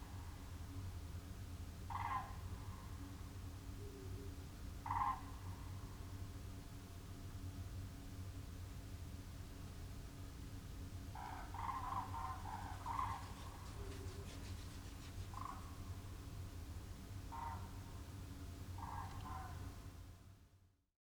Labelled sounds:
Common Crane (Grus grus)
- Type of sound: nocturnal flight call